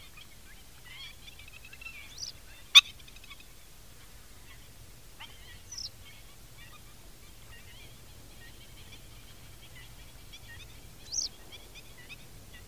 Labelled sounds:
Western Yellow Wagtail (Motacilla flava)
- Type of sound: song